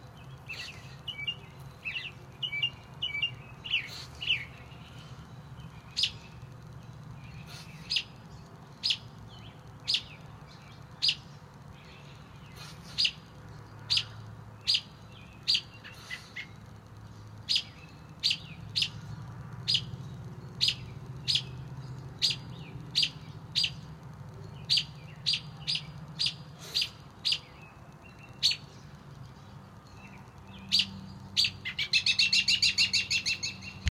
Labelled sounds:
American Robin (Turdus migratorius)